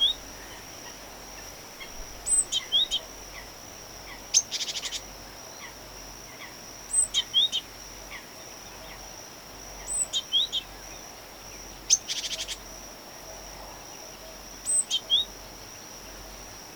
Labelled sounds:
Great Tit (Parus major)
- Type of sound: song